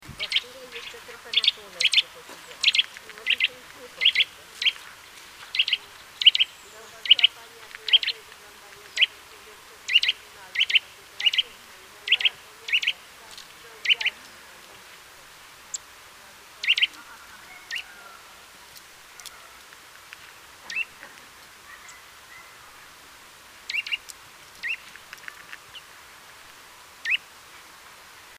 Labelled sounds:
Eurasian Nuthatch (Sitta europaea)
- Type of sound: call
- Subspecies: caesia
- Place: Warszawa (near Warsaw), Warszawa, Mazowieckie, Poland
- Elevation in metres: 100
- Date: 2012-12-02 12:00